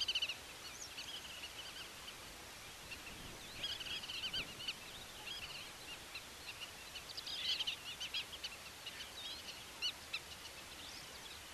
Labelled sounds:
Collared Pratincole (Glareola pratincola)